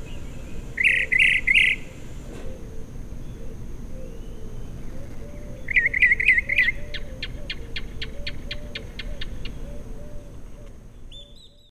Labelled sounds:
Tropical Mockingbird (Mimus gilvus)
- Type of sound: song